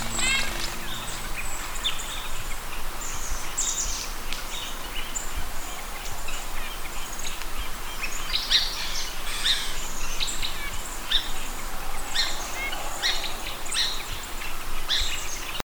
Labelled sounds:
Red Crossbill (Loxia curvirostra)
- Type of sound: call